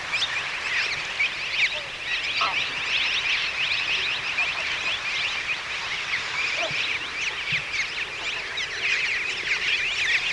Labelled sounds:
Mongolian Finch (Bucanetes mongolicus)
- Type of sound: flight call
- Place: Durgun, Khovd, Mongolia
- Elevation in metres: 1200
- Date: 2022-09-03 09:00